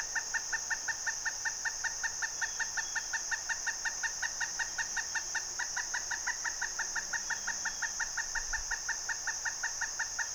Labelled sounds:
Pileated Woodpecker (Dryocopus pileatus)
- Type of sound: call